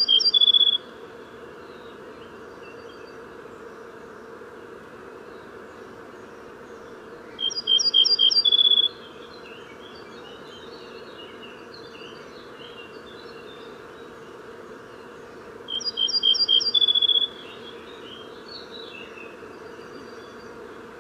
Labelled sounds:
Ortolan Bunting (Emberiza hortulana)
- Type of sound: song